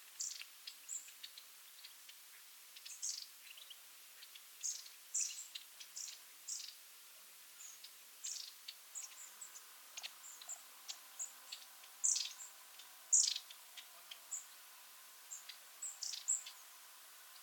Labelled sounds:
Long-tailed Tit (Aegithalos caudatus)
- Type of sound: call